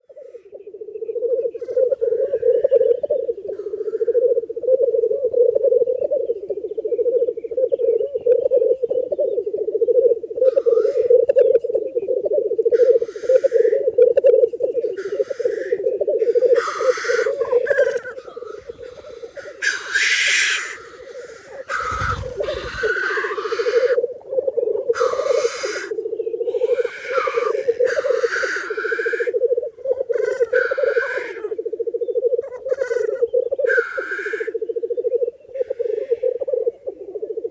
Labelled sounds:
Black Grouse (Lyrurus tetrix)
- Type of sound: song
- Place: Kåddis, Umeå, Västerbottens län, Sweden
- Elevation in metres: 60
- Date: 2023-05-29 22:00